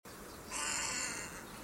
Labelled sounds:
Little Egret (Egretta garzetta)
- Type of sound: call
- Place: PN Ria Formosa--Quinta do Lago--Salinas, Portugal
- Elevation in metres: 0
- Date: 2022-08-26 06:33